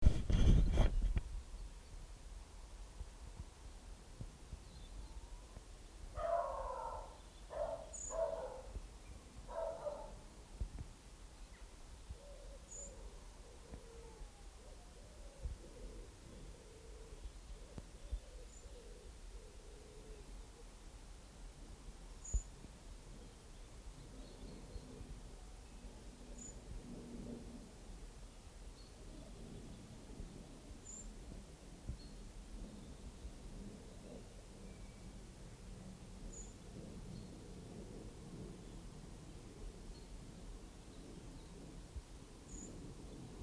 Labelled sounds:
Common Blackbird (Turdus merula)
- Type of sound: call
- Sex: male
- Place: North Norfolk District (near Holt), Norfolk, England, United Kingdom
- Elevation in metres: 60
- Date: 2015-03-27 18:00